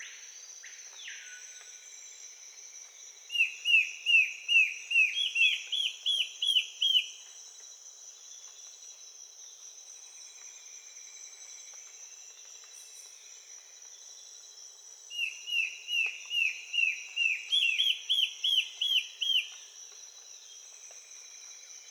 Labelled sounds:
Black-headed Antbird (Percnostola rufifrons)
- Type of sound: song